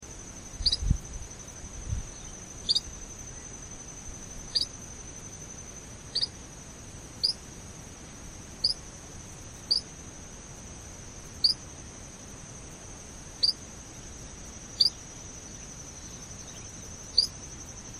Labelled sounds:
Plumbeous Rail (Pardirallus sanguinolentus)
- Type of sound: call
- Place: Banhado do Maçarico region, Rio Grande, Rio Grande do Sul, Brazil
- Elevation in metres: 2
- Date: 2011-12-13 13:00
- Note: After playback; in sawgrass - bullrush marsh; bird observed